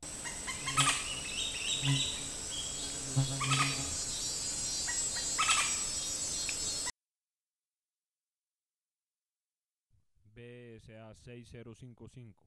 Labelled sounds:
Crimson-crested Woodpecker (Campephilus melanoleucos)
- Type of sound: song
- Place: PNN Chiribiquete, Solano, Caquetá, Colombia
- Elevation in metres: 350
- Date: 2001-02-01